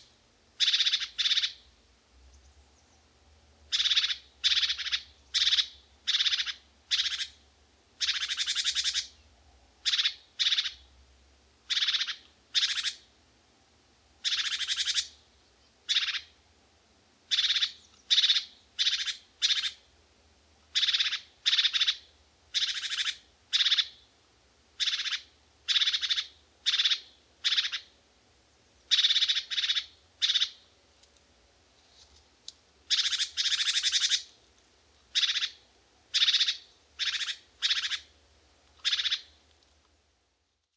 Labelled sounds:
Great Tit (Parus major)